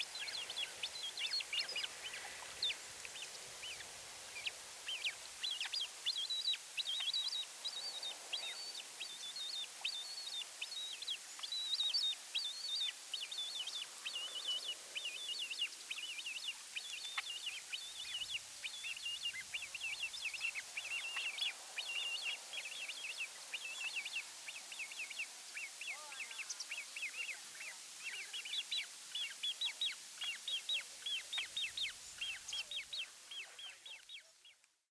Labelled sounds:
Great Crested Grebe (Podiceps cristatus)
- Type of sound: begging call